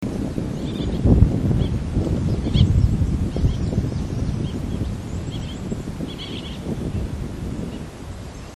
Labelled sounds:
Rufous-fronted Parakeet (Bolborhynchus ferrugineifrons)
- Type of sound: flight call
- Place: RNA El Mirador, Génova, Quindío, Colombia
- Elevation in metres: 3400
- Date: 2006-08-15 07:45